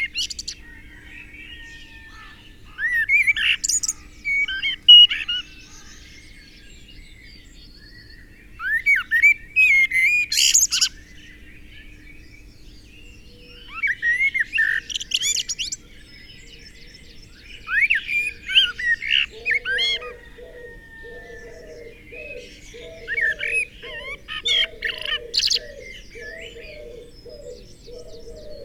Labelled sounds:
Common Blackbird (Turdus merula)